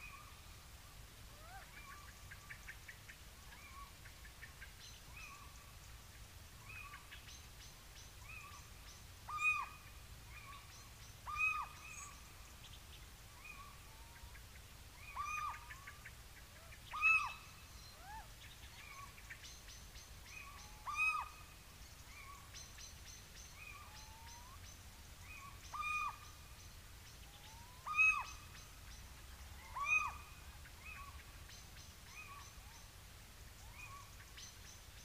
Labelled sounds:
Little Owl (Athene noctua)